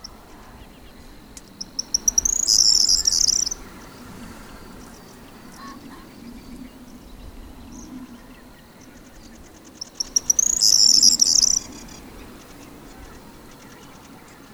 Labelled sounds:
Corn Bunting (Emberiza calandra)
- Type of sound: song